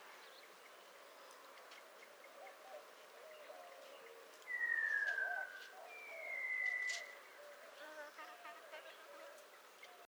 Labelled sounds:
Montezuma Quail (Cyrtonyx montezumae)
- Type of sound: duet